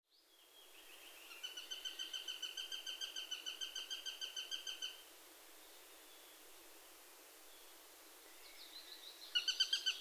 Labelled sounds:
Eurasian Sparrowhawk (Accipiter nisus)
- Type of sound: alarm call
- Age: adult
- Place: Hornborgasjön, Västra Götaland, Sweden
- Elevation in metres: 120
- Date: 1973-06-05 00:00